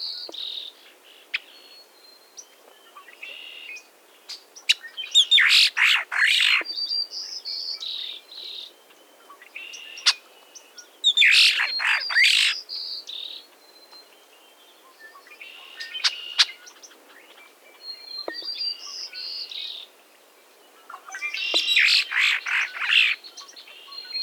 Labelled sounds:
Red-winged Blackbird (Agelaius phoeniceus)
- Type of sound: call